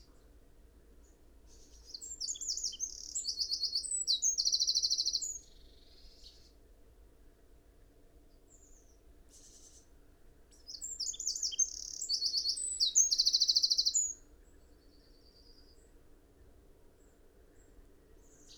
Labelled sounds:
Eurasian Wren (Troglodytes troglodytes)
- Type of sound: song